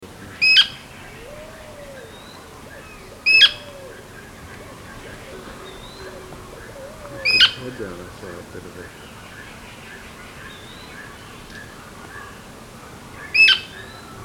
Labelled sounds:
Northern Royal Flycatcher (Onychorhynchus mexicanus)
- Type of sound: call
- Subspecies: mexicanus
- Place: Calakmul, Campeche, Mexico
- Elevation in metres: 250
- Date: 2006-05-05 7:38